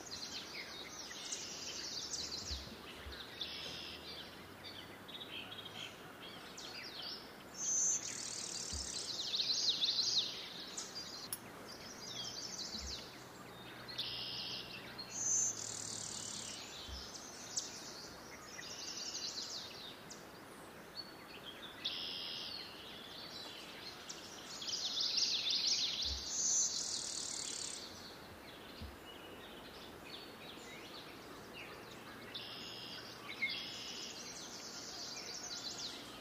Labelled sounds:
Blue-winged Warbler (Vermivora cyanoptera)
- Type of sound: song